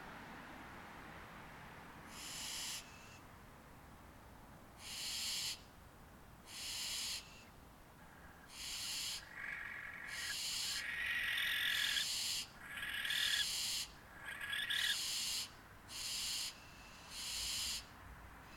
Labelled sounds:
Western Barn Owl (Tyto alba)
- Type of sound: begging call, call
- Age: adult, nestling
- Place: Leszno (near Lipno), Leszno, Wielkopolskie, Poland
- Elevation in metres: 100
- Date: 2021-10-31 04:41
- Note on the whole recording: Nestlings (5 pull.) in the nest (air duct on the top of 4 storey buidling). Recorder: Zoom H5. Adult: 10 s and 49 s. The same birds and location as on XC691986